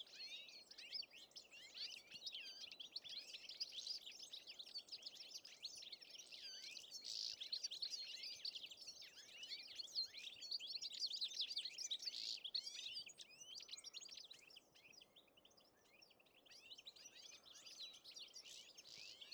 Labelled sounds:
European Goldfinch (Carduelis carduelis)
- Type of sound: song